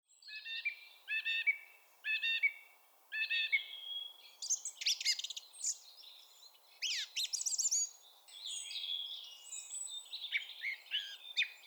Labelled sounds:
Song Thrush (Turdus philomelos)
- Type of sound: song
- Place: Brumunddal, Langodden, Furnesfjorden, Norway
- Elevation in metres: 120
- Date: 2013-04-30 20:30